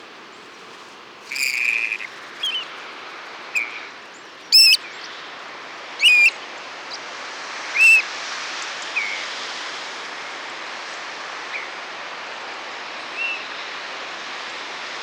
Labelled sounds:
Eurasian Dotterel (Charadrius morinellus)
- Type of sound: flight call
- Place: Île-de-Sein, Finistère, Bretagne, France
- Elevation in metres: 0
- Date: 2019-10-06 09:00